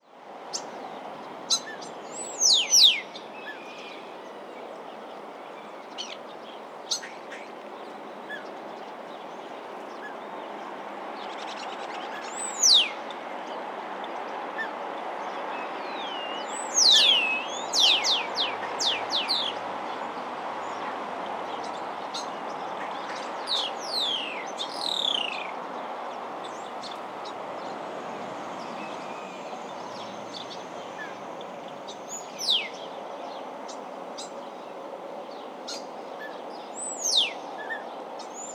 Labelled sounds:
Spotless Starling (Sturnus unicolor)
- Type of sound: call
- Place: La Peña, Andalucía, Spain
- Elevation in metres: 60
- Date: 2017-09-19 09:00